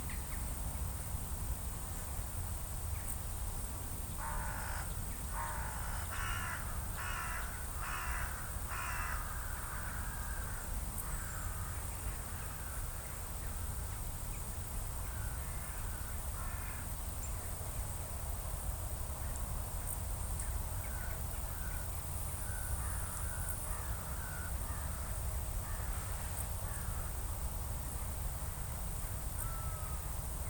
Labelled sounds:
Western Jackdaw (Coloeus monedula)
- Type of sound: call
- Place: Hagenbroek, Lier, Flanders, Belgium
- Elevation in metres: 10
- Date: 2023-10-02 12:10